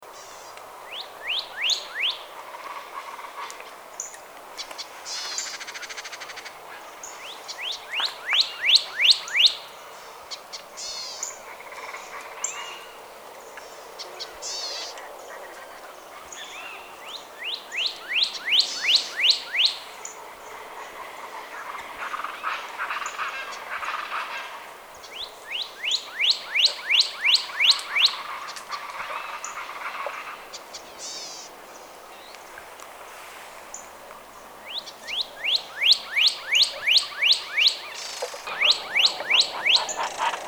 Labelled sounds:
Northern Cardinal (Cardinalis cardinalis)
- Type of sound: call
- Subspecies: carneus
- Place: Oaxaca: West of Tehuantepec (north of rd), Mexico
- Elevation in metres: 100
- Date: 2015-03-24 07:50